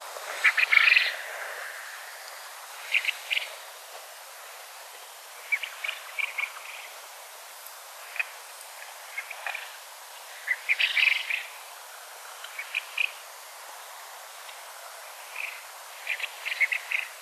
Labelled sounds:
Japanese Quail (Coturnix japonica)
- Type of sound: call, song
- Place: Bereiven Monastery, Mongolia
- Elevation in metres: 1325
- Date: 2010-07-25 22:00